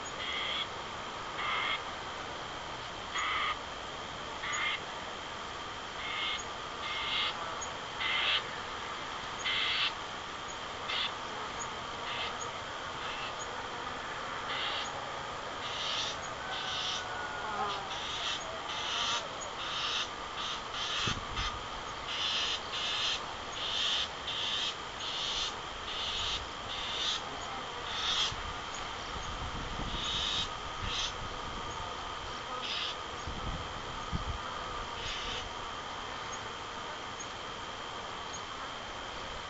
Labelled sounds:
Common Whitethroat (Curruca communis)
- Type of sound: alarm call